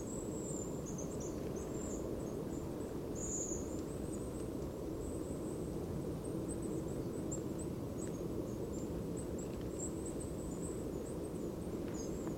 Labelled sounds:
Common Firecrest (Regulus ignicapilla)
- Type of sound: call